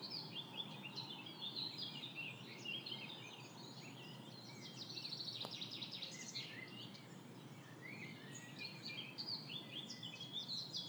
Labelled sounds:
Eurasian Blackcap (Sylvia atricapilla)